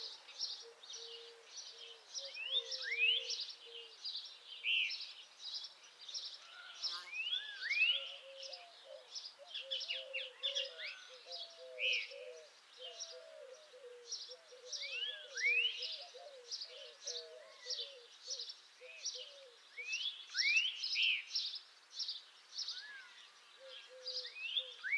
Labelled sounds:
Pyrrhuloxia (Cardinalis sinuatus)
- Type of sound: song